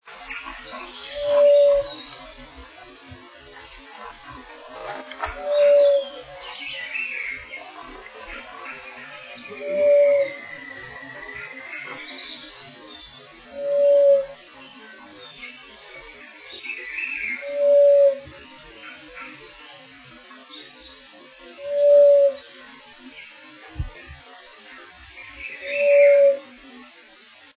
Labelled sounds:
Grey-fronted Dove (Leptotila rufaxilla)
- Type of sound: song
- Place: Finca Santa Helena, Delta Amacuro, Venezuela
- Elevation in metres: 10
- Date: 2007-05-21 10:30